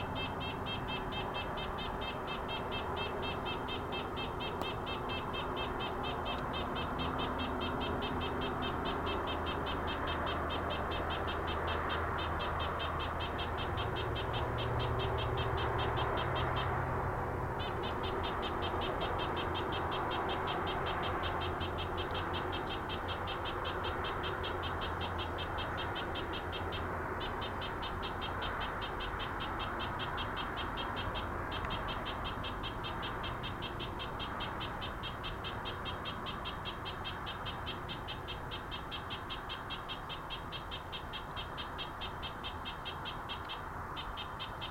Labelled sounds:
Red-breasted Nuthatch (Sitta canadensis)
- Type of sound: call